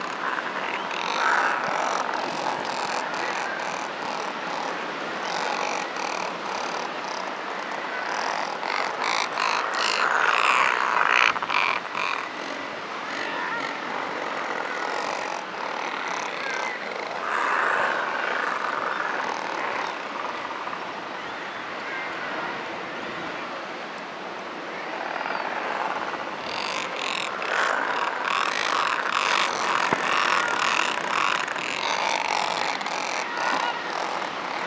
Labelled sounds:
Razorbill (Alca torda)
- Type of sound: call, song
- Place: Westfjords Region, Iceland
- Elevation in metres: 140
- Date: 2018-07-19 22:00